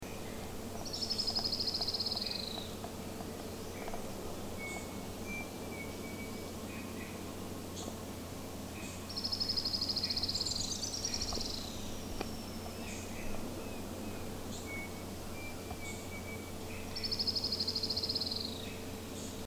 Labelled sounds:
Araucaria Tit-Spinetail (Leptasthenura setaria)
- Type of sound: song
- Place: Monte Alegre, Telêmaco Borba, Paraná, Brazil
- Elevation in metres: 850
- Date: 2012-08-01 06:30
- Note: FNJV 29641 - Casa da Floresta